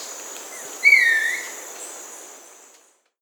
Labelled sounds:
Tschudi's Woodcreeper (Xiphorhynchus chunchotambo)
- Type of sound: call
- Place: Reserva Natural La Isla Escondida, Orito, Putumayo, Colombia
- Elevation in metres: 850
- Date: 2020-12-04 16:00